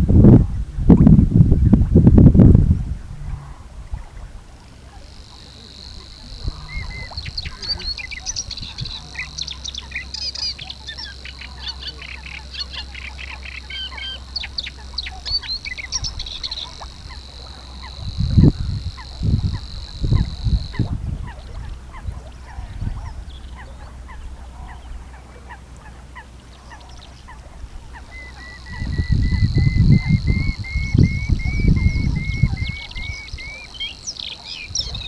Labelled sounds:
Moustached Warbler (Acrocephalus melanopogon)
- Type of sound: song